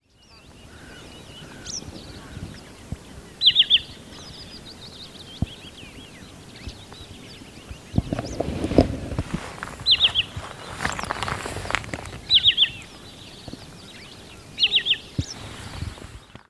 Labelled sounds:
Western Yellow Wagtail (Motacilla flava)
- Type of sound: call
- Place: Salekhard, Priuralsky District, Yamalo-Nenetskiy, Russian Federation
- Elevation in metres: 10
- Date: 2018-06-07 16:00